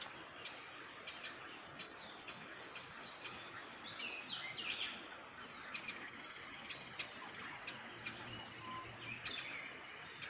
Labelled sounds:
Rufous-and-white Wren (Thryophilus rufalbus)